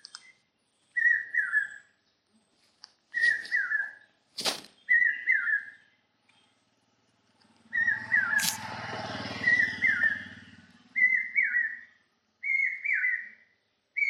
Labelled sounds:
Common Hawk-Cuckoo (Hierococcyx varius)